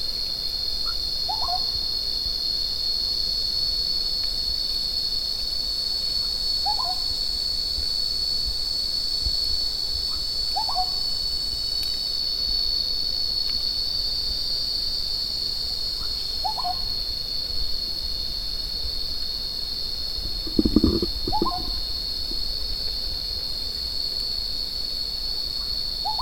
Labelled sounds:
Black-headed Oriole (Oriolus larvatus)
- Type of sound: song